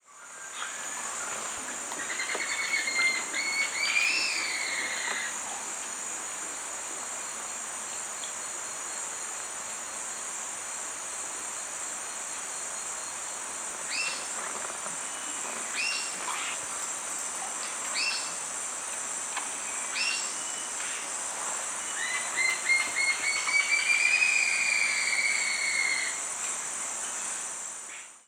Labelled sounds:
White-chinned Jacamar (Galbula tombacea)
- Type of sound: song
- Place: Sacha Lodge, Sucumbios, Ecuador
- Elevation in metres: 240
- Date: 2019-01-21 17:29
- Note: Bird was eye level in tropical rain forest. We saw and heard this bird and our guide played a recording to pull it in closer. He kept playing and it really agitated this bird